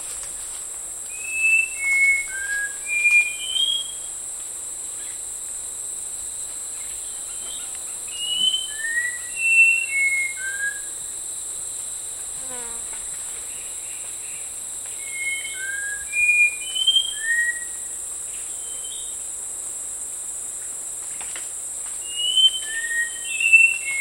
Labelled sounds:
Sooty-capped Babbler (Malacopteron affine)
- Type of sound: song